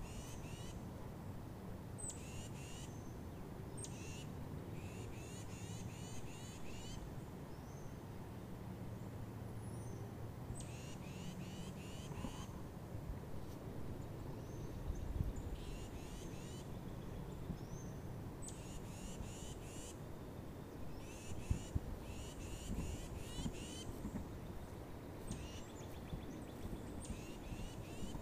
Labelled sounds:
Tufted Titmouse (Baeolophus bicolor)